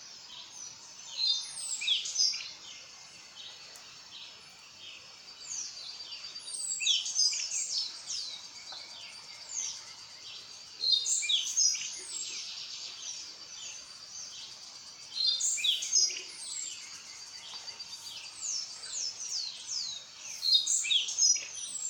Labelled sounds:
Orange-billed Nightingale-Thrush (Catharus aurantiirostris)
- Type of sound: song